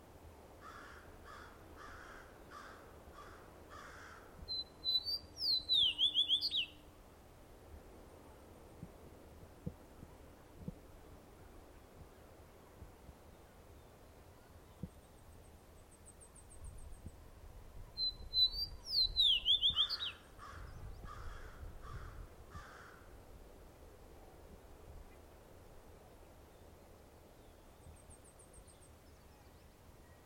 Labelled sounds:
Red Fox Sparrow (Passerella iliaca)
- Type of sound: song
- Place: Bon Portage South - FOSP, Canada
- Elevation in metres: 0
- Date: 2017-06-01 7:33
- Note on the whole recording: Recorded on south side of Bon Portage Island near WAYG. All birds on this end had same song type. Zoom H2n